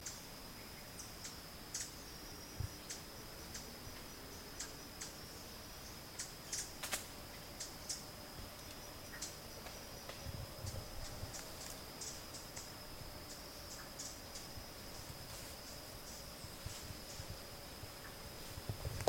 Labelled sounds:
Rufous-tailed Hummingbird (Amazilia tzacatl)
- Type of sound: flight call
- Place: Cortijo de San José, Sabaneta, Antioquia, Colombia
- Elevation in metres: 1700
- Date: 2015-10-22 17:26
- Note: This individual was making this call while flying and feeding on the flowers of a Zingiberal